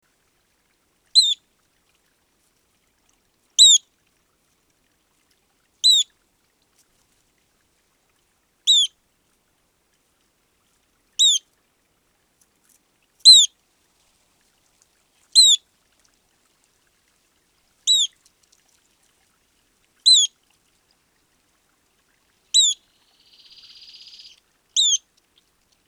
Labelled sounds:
Black-throated Thistletail (Asthenes harterti)
- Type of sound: call
- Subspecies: bejaranoi
- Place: Pojo, Carrasco, Cochabamba Department, Bolivia
- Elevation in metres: 2400
- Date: 2013-08-18 11:30
- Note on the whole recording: calls in response to playback from the same bird as in XC190382